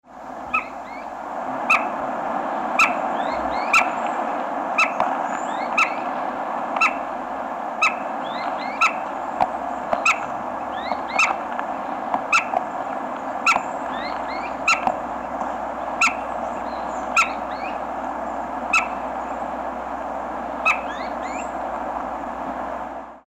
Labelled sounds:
Junin Tapaculo (Scytalopus gettyae)
- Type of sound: song, simple song
- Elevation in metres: 2920